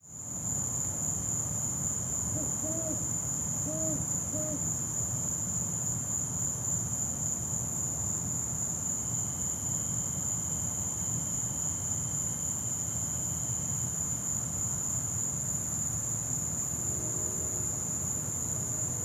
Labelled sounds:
Great Horned Owl (Bubo virginianus)
- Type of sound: song
- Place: Camelia St W of St Rose, East Baton Rouge Parish, Louisiana, United States
- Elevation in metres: 10
- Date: 2018-07-25 00:30